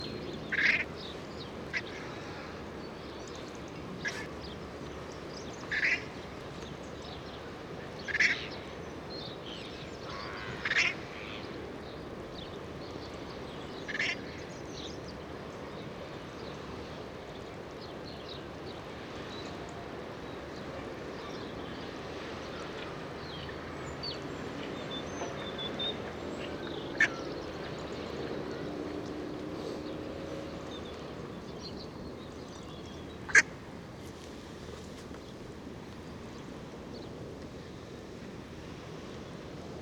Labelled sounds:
Brant Goose (Branta bernicla)
- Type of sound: flight call
- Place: Lège-Cap-Ferret, Gironde, Nouvelle-Aquitaine, France
- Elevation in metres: 10
- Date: 2019-10-22 09:00